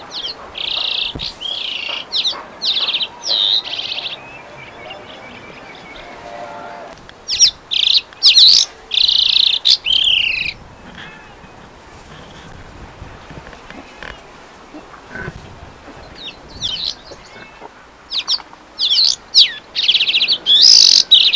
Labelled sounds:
Littoral Rock Thrush (Monticola imerina)
- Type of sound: song